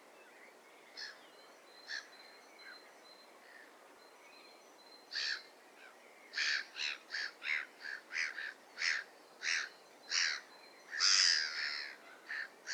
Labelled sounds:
Black-headed Gull (Chroicocephalus ridibundus)